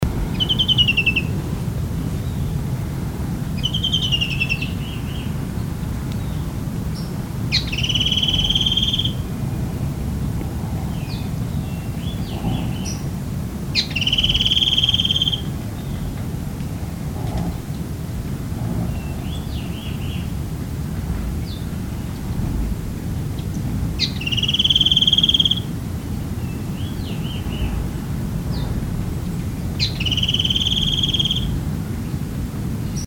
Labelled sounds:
Trilling Gnatwren (Ramphocaenus melanurus)
- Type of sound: song
- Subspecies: rufiventris
- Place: Manabí: Reserva Lalo Loor, ridge, Ecuador
- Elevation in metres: 140
- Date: 2023-10-24 07:57